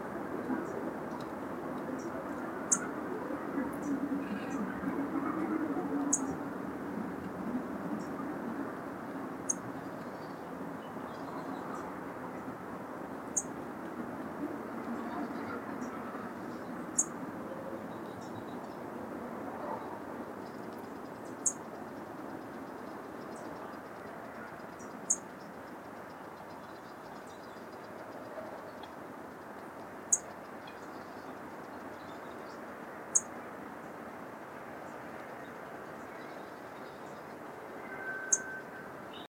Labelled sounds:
Orange-crowned Warbler (Leiothlypis celata)
- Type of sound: call